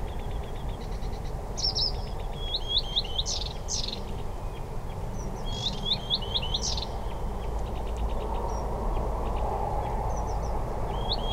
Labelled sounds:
Blyth's Reed Warbler (Acrocephalus dumetorum)